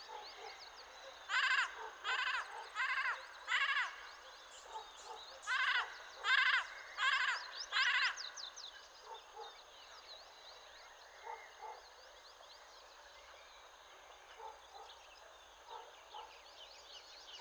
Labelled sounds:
Yellow-headed Amazon (Amazona oratrix)